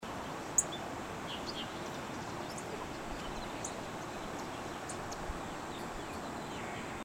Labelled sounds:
Little Bunting (Emberiza pusilla)
- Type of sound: call
- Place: National Taiwan University (near Daan District), Taipei City, Taiwan
- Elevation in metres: 10
- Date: 2014-04-27 06:34
- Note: Calls of the same group as XC176304 with closer distance at the first call but fled afterwards hence the smaller volumes of the later notes